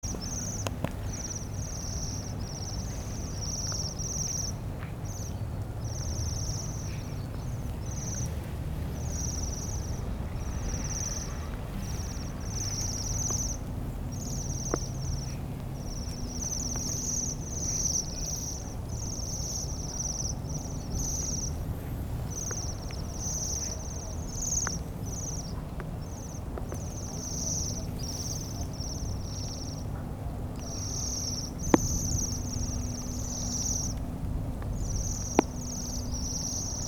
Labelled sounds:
Bohemian Waxwing (Bombycilla garrulus)
- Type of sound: call
- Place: Novocheboksarsk, gorod Novocheboksarsk, Chuvashia, Russian Federation
- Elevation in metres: 60
- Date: 2013-10-27 10:00